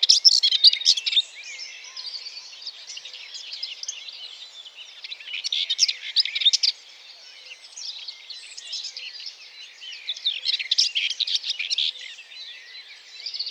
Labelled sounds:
Common Whitethroat (Curruca communis)
- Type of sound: song